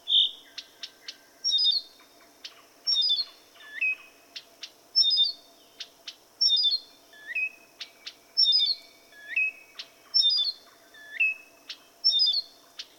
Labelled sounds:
Blyth's Reed Warbler (Acrocephalus dumetorum)